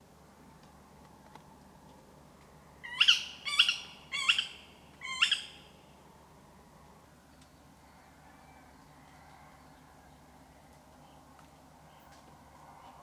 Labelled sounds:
Tawny Owl (Strix aluco)
- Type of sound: call
- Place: Great Britain (near Hessay), York, England, United Kingdom
- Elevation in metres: 20
- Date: 2019-08-28 04:30
- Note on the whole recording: hoarse variation of ke-wick contact call & and single hoot